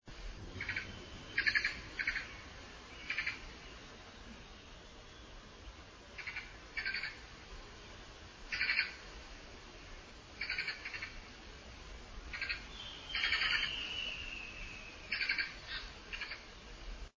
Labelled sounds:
Plush-crested Jay (Cyanocorax chrysops)
- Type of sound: call
- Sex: female, male
- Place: Parque Nacional El Palmar, Colón, Entre Ríos, Argentina
- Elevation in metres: 30
- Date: 1984-08-18 08:30
- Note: Calls of a small group of jays (4-5 birds) in riparian forest along the Río Uruguay